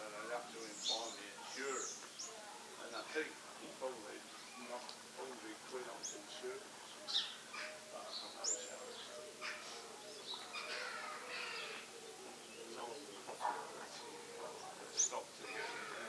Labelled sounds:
European Rock Pipit (Anthus petrosus)
- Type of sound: call, flight call
- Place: Knott End-on-Sea, Fylde, Lancashire, England, United Kingdom
- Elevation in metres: 0
- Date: 2018-03-24 10:15